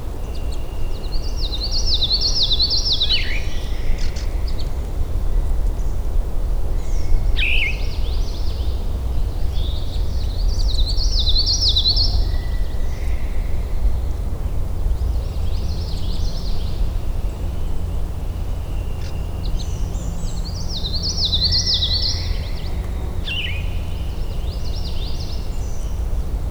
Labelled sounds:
Yellow-throated Vireo (Vireo flavifrons)
- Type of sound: song
- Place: Waverly, Sussex County, Virginia, United States
- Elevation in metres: 40
- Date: 2023-07-03 08:00